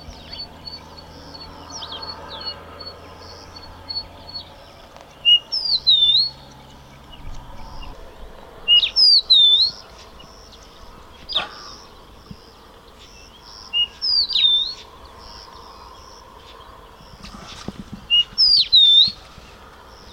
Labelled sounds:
Rufous-naped Lark (Mirafra africana)
- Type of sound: call